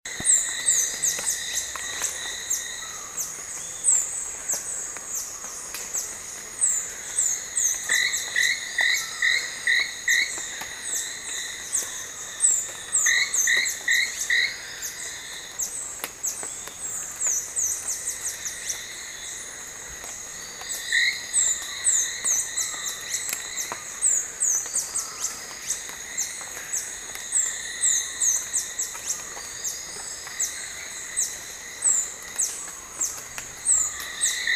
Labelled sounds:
Tapajos Hermit (Phaethornis aethopygus)
- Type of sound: song
- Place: Tapajos National Forest, Bacia 363, Santarem, Brazil
- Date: 2011-01-26